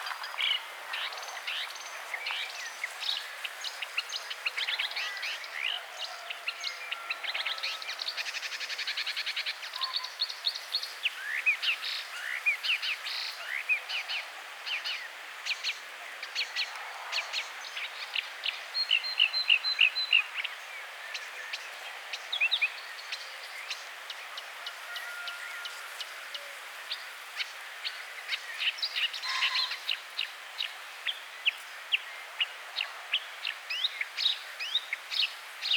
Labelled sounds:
Marsh Warbler (Acrocephalus palustris)
- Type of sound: song